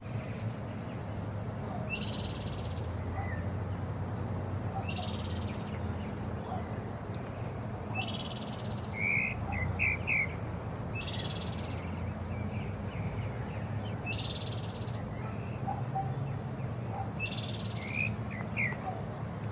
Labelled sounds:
Bran-colored Flycatcher (Myiophobus fasciatus)
- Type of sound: song
- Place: Nuestra Señora del Rosario de Baruta (near Caracas), Baruta, Distrito Capital, Venezuela
- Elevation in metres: 950
- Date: 2022-10-02 11:00
- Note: i was looking for another species and was curious about the sound of the song of the Rhodinocichla rosea. And began to sing